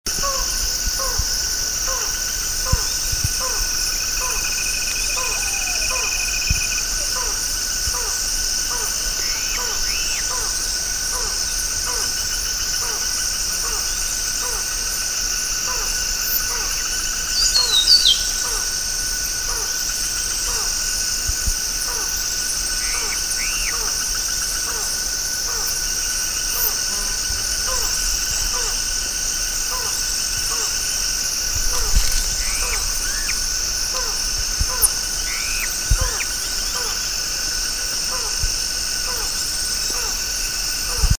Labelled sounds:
Slaty-legged Crake (Rallina eurizonoides)
- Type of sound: song
- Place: Kokolomboi, Peleng - site 2 above village, Indonesia
- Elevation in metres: 700
- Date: 2009-03-24 16:00
- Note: Previously uploaded on Project Avocet website